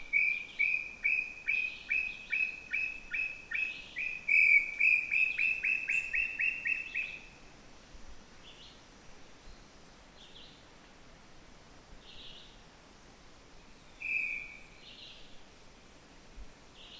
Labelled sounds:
Brown Tinamou (Crypturellus obsoletus)
- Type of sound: song